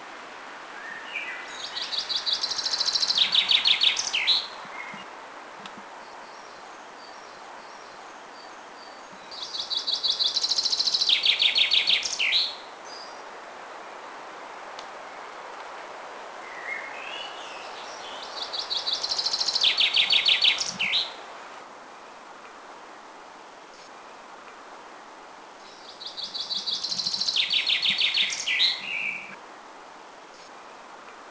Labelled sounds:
Common Chaffinch (Fringilla coelebs)
- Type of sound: song